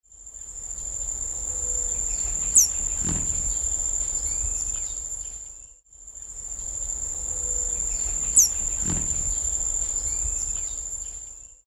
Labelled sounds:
Band-tailed Barbthroat (Threnetes ruckeri)
- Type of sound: flight call
- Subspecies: ruckeri
- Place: Esmeraldas: Playa de Oro, village and vicinity, Río Santiago, Ecuador
- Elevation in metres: 60
- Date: 1996-06-21